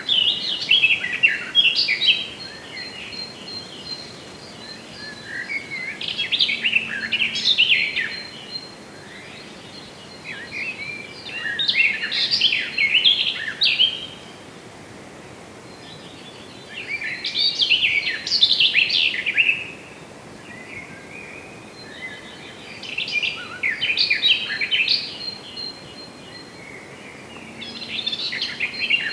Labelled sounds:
Garden Warbler (Sylvia borin)
- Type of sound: song